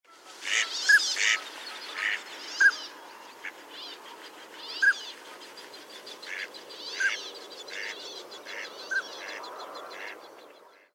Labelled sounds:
Northern Pintail (Anas acuta)
- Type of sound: flight call
- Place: Diest, Vlaams-Brabant, Vlaanderen, Belgium
- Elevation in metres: 20
- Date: 2021-04-12 21:05
- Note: 1 Northern Pintail flying overhead in dusk, in company of a pair of Mallard